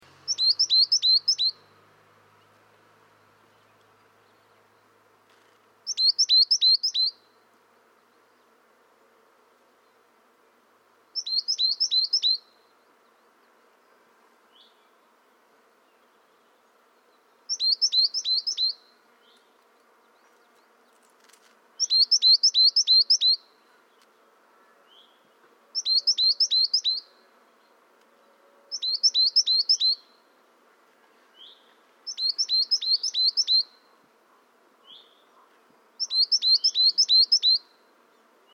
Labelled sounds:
Coal Tit (Periparus ater)
- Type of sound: song
- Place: Coll de Josa, Gòsol, PN Cadí-Moixeró, Catalonia, Spain
- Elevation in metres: 1600
- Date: 2013-06-01 13:26
- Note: Background: common chaffinch (rain call)